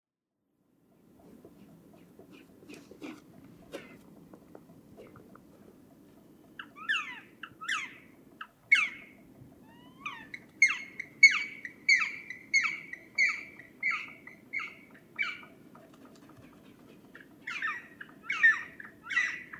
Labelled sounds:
Black Woodpecker (Dryocopus martius)
- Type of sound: call, pekking
- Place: Høsbjør, Ringsaker, County of Hedmark, Norway
- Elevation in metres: 150
- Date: 2019-02-07 15:26